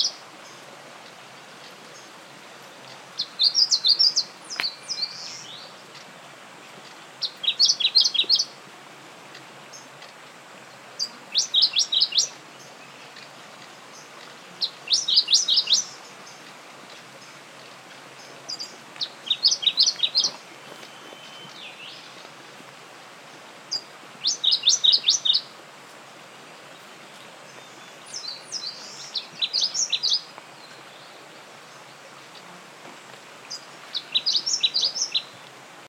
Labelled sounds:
Alström's Warbler (Phylloscopus soror)
- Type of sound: song